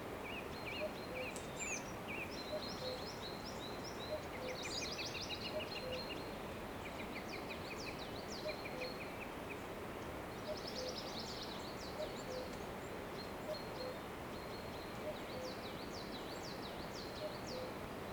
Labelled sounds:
Coal Tit (Periparus ater)
- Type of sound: song